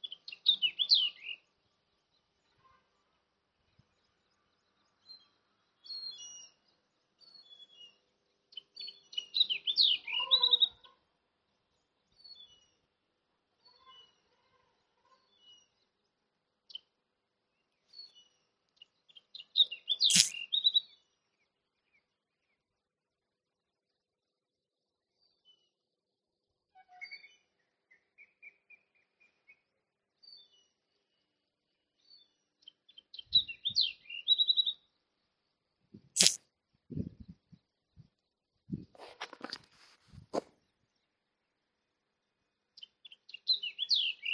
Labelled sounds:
Yellow-eyed Babbler (Chrysomma sinense)